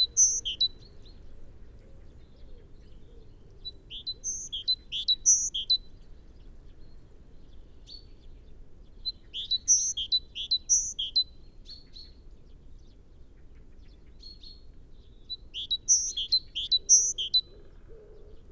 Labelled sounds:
Great Tit (Parus major)